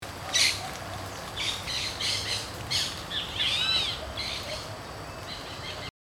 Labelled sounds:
Maroon-bellied Parakeet (Pyrrhura frontalis)
- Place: Km 04 - Laurentino - Santa Catarina, Brazil
- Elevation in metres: 350
- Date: 2008-11-02 11:10